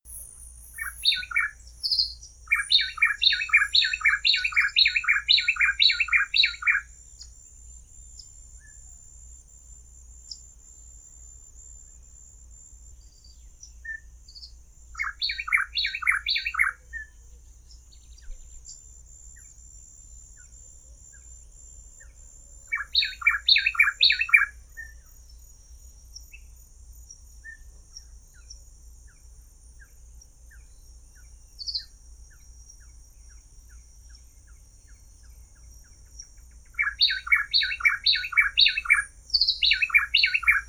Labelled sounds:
Buff-breasted Wren (Cantorchilus leucotis)
- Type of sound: song
- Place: Ammo Ponds near Pipeline Road, Gamboa, Panama
- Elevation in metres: 70
- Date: 2017-12-12 06:23